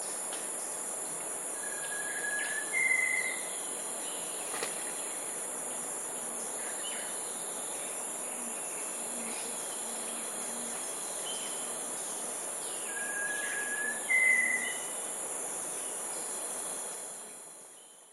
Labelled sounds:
Eastern Bearded Greenbul (Criniger chloronotus)
- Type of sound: song
- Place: Mikongo, Lope, Ogooué-Ivindo, Gabon
- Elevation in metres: 420
- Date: 2022-10-27 11:30